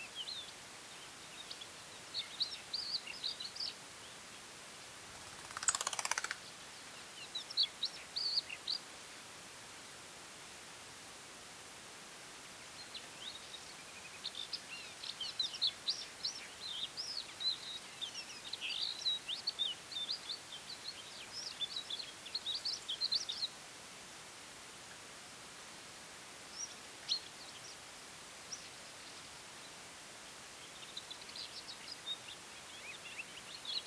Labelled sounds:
Thekla's Lark (Galerida theklae)